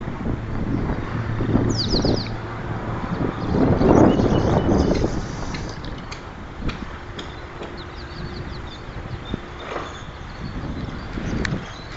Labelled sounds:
Blue-and-white Swallow (Pygochelidon cyanoleuca)
- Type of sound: call, song
- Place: Cardenal Quintero, Mérida, Venezuela
- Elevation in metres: 2000
- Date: 2011-03-09 08:00